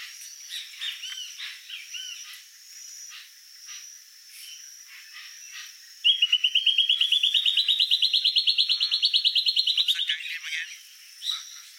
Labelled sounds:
Silvered Antbird (Sclateria naevia)
- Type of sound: call